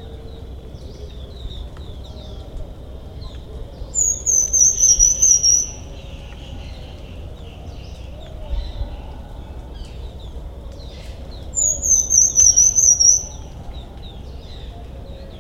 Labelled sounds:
Nepal Cupwing (Pnoepyga immaculata)
- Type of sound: song